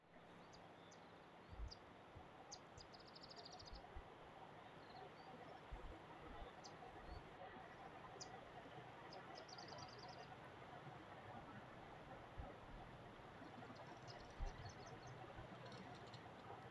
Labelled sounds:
Tickell's Leaf Warbler (Phylloscopus affinis)
- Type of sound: call, song
- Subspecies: occisinensis
- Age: adult
- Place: Yu Shu Zang Zu Zi Zhi Zhou, Qing Hai Sheng, China
- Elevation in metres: 4500
- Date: 2023-06-23 09:03